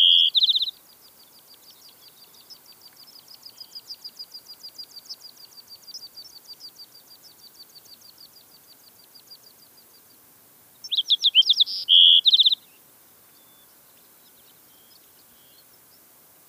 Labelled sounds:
White-crowned Sparrow (Zonotrichia leucophrys)